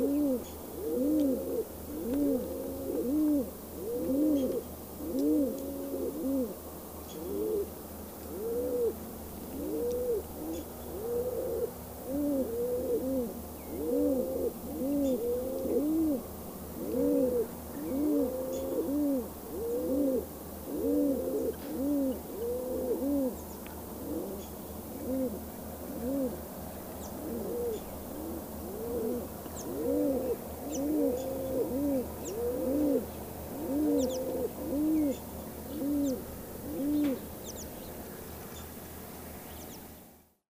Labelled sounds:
Rock Dove (Columba livia)